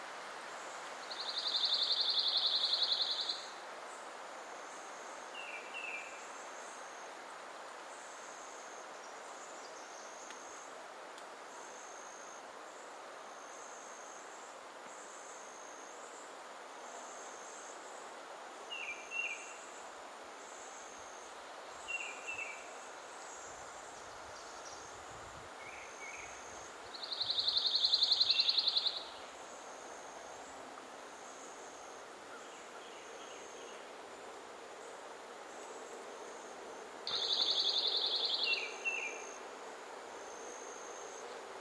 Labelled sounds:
Pine Warbler (Setophaga pinus)
- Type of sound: song
- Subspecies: pinus
- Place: Bryan, Georgia, United States
- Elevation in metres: 10
- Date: 2013-06-18 10:00
- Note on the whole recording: Recording was amplified and high-pass filter applied. Habitat was mixed bottom-land hardwood/pine forest. Day was clear and warm. There was nothing unusual. This species sings much of the year in this area